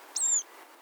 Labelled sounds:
Red-throated Pipit (Anthus cervinus)
- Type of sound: call
- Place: Gemeinde Koblach (near Koblach), Feldkirch, Vorarlberg, Austria
- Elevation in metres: 420
- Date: 2021-04-25 10:30
- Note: one call from XC642494